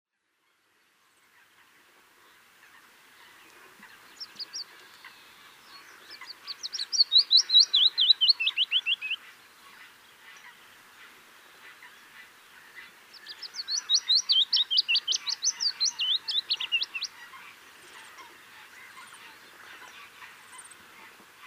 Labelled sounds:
Willow Warbler (Phylloscopus trochilus)
- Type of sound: song
- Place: Objezierze, Wielkopolskie Voivodeship, Poland
- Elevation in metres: 60
- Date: 2015-04-11 10:30